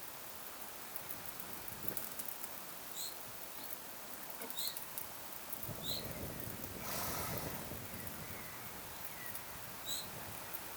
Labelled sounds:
Common Chaffinch (Fringilla coelebs)